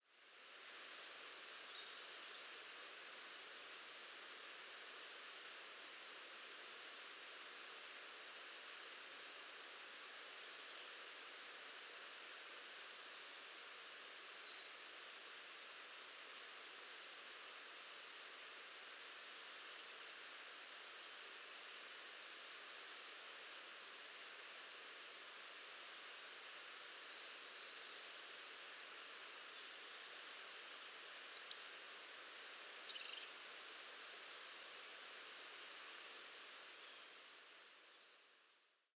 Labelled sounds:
Coal Tit (Periparus ater)
- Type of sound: call
- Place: Arrondissement de Corte (near Asco), Haute-Corse, Corse, France
- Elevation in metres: 1200
- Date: 2021-06-25 12:00